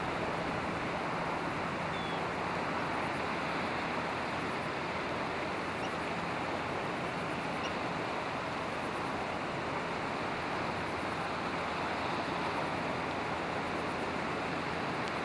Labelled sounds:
Dunlin (Calidris alpina)
- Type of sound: aberrant, flight call, nocturnal flight call
- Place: Ouessant, Finistère, Bretagne, France
- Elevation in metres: 30
- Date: 2020-08-17 01:00